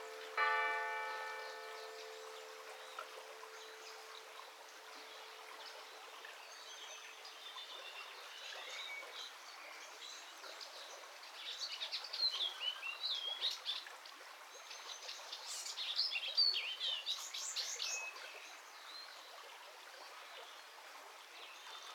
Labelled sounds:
Icterine Warbler (Hippolais icterina)
- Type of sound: song